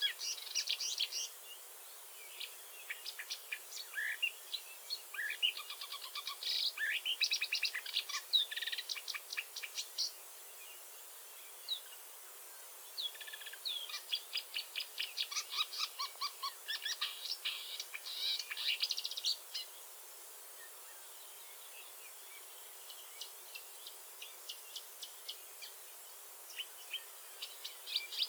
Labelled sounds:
Marsh Warbler (Acrocephalus palustris)